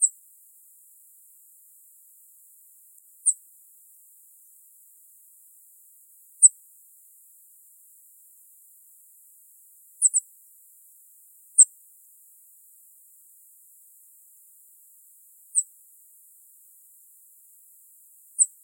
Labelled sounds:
Cirl Bunting (Emberiza cirlus)
- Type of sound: call
- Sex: male
- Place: Guissény, Finistère, Bretagne, France
- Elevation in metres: 0
- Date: 2016-12-22 10:00